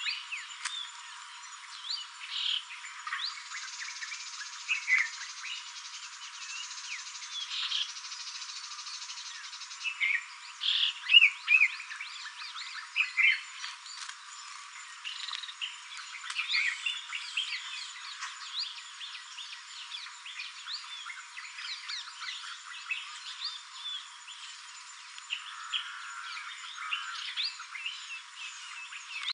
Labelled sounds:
Common Iora (Aegithina tiphia)
- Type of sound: call